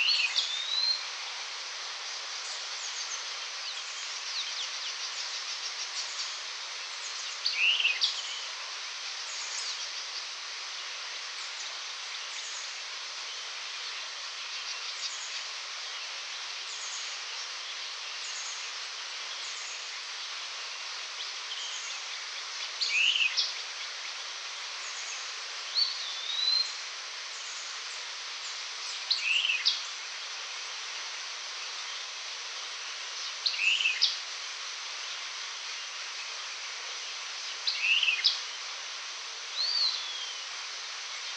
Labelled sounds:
Eastern Wood Pewee (Contopus virens)
- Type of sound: song